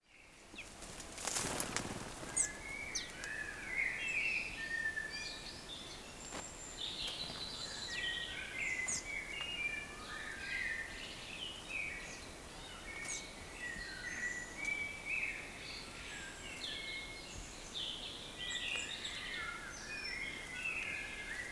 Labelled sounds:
Common Chaffinch (Fringilla coelebs)
- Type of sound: call
- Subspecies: moreletti
- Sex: female
- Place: Azores, Portugal
- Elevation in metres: 550
- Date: 2015-07-05 19:00
- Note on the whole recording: A female chasing moths, a common behaviour here